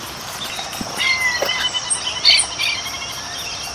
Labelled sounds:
Little Cuckoo (Coccycua minuta)
- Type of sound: song
- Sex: male
- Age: adult
- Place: Setor Samambaia, mata seca, perto da UFG-Agronomia, Goiânia-Goiás, Brazil
- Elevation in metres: 750
- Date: 2020-01-31 7:17